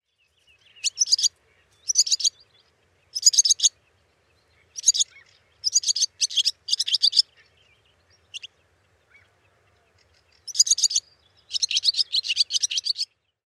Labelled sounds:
Barn Swallow (Hirundo rustica)
- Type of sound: call, song
- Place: Storavan, Stöcke, Umeå Municipality, Västerbottens län, Sweden
- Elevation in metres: 10
- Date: 2023-05-30 05:00